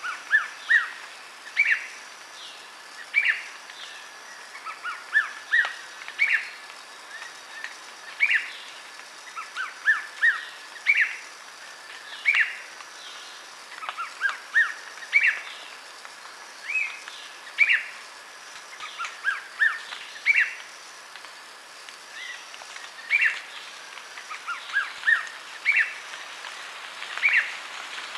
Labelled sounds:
Greyish Mourner (Rhytipterna simplex)
- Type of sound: dawn song